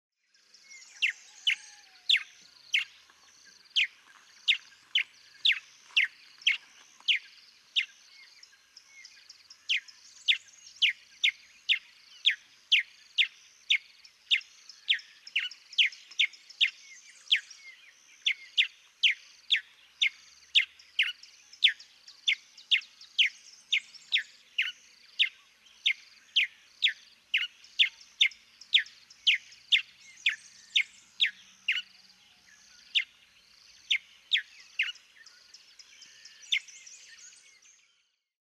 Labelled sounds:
Northern Grey-headed Sparrow (Passer griseus)
- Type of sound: song
- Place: Same - Kisiwani road, Kilimanjaro, Tanzania
- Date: 2019-11-01 05:45